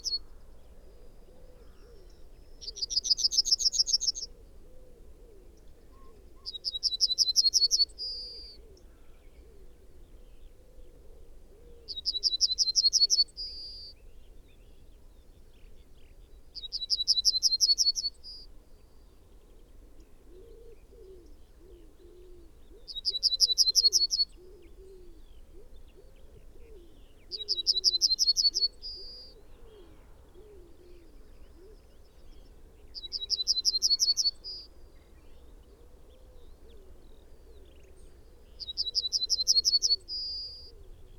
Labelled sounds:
Yellowhammer (Emberiza citrinella)
- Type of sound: call, song
- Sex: male
- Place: Ryedale District (near West Lutton), North Yorkshire, England, United Kingdom
- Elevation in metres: 100
- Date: 2015-03-17 06:40